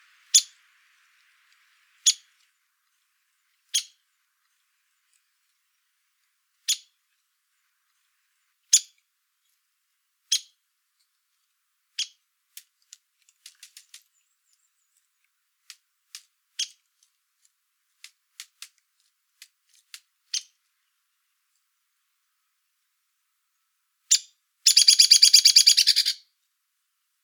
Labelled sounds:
Ladder-backed Woodpecker (Dryobates scalaris)